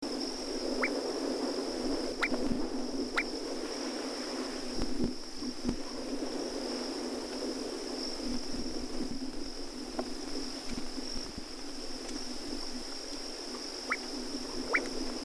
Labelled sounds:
Inland Dotterel (Peltohyas australis)
- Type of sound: Call
- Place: Between Hay and Deniliquin, NSW, Australia
- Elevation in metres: 95
- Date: 2009-11-02